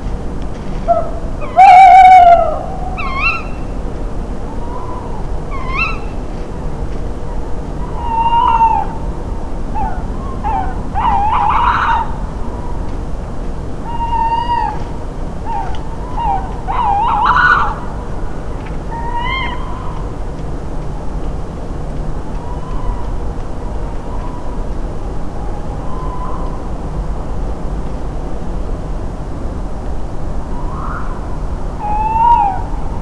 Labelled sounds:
Tawny Owl (Strix aluco)
- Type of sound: nocturnal flight call